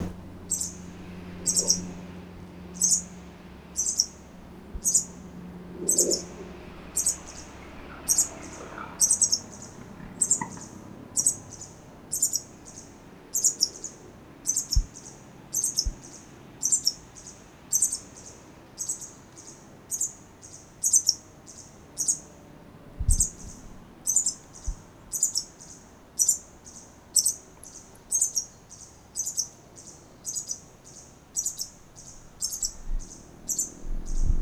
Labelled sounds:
Lesser Violetear (Colibri cyanotus)
- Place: RN San Sebastian de La Castellana, Antioquia, Colombia
- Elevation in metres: 2600
- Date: 2022-11-22 06:00